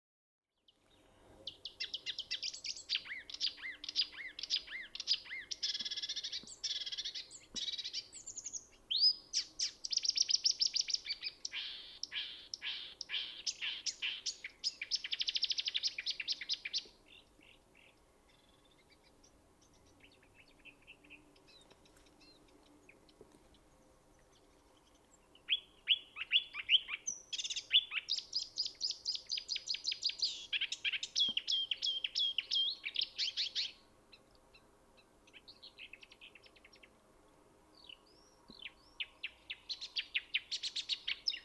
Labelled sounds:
Marsh Warbler (Acrocephalus palustris)
- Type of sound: song
- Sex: male
- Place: Stange, Hedmark, Norway
- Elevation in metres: 150
- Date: 2014-06-08 23:45